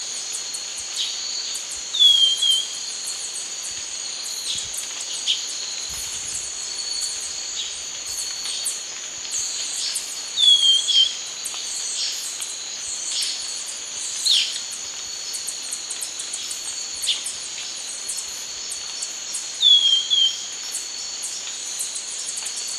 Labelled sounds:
Cinnamon Becard (Pachyramphus cinnamomeus)
- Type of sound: song
- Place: El Placer, Esmeraldas, Ecuador
- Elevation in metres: 600
- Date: 1992-12-16 09:40
- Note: ID certainty 100%. (Archiv. tape 22 side A track 27 seq. A)